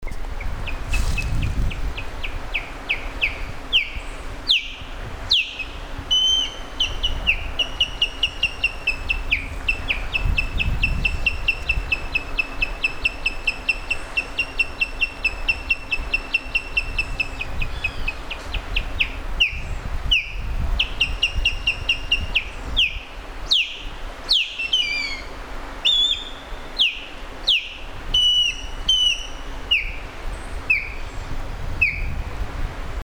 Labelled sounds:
Western Osprey (Pandion haliaetus)
- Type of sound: song
- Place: Porto de Moz, Para, Brazil
- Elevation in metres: 40
- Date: 2012-02-14 10:30